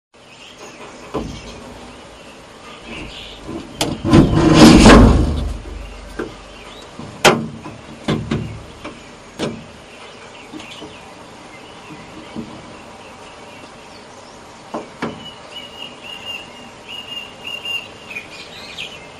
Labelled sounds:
Song Thrush (Turdus philomelos)
- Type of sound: song
- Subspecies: philomelos
- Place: Toky, Pidvolochys'kyi district, Ternopil's'ka oblast, Ukraine
- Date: 2021-05-24 04:37